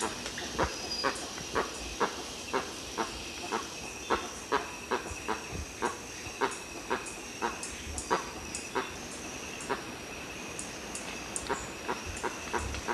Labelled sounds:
Rusty-margined Guan (Penelope superciliaris)